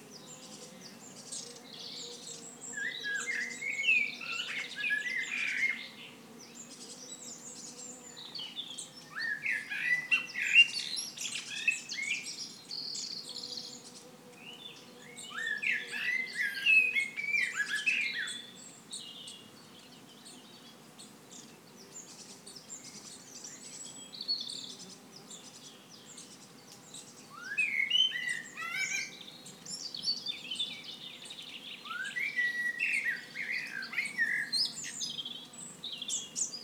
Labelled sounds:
Common Blackbird (Turdus merula)
- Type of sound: song